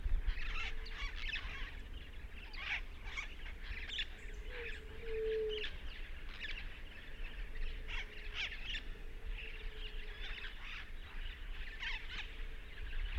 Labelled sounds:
Blue-crowned Parakeet (Thectocercus acuticaudatus)
- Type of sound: flight call
- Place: Yacuiba (near Villa El Carmen), Gran Chaco, Departamento de Tarija, Bolivia
- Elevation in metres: 500
- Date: 2021-07-11 07:21